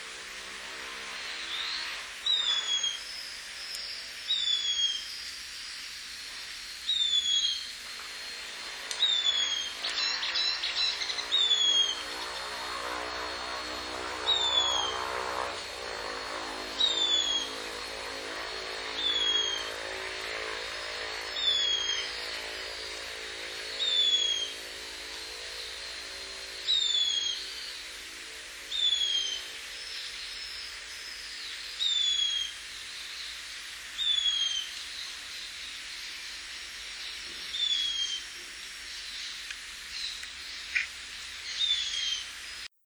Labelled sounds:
Unicolored Antwren (Myrmotherula unicolor)